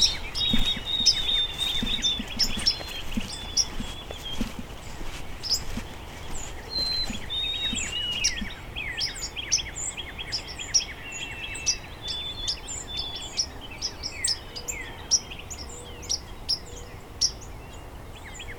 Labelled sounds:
White-throated Sparrow (Zonotrichia albicollis)